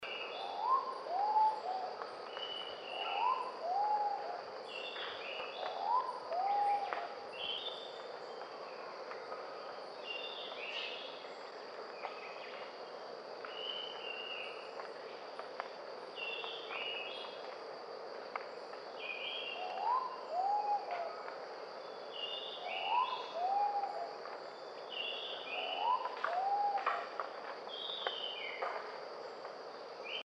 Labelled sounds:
Timor Cuckoo-Dove (Macropygia magna)
- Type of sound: song
- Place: Lore, East Timor
- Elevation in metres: 380
- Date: 2005-05-11
- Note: Previously uploaded on AVoCet as AV5254